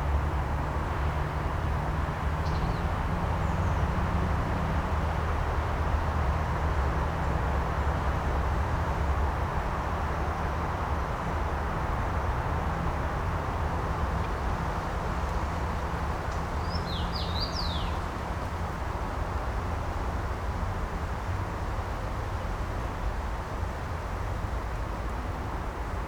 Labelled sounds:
Common Rosefinch (Carpodacus erythrinus)
- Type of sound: song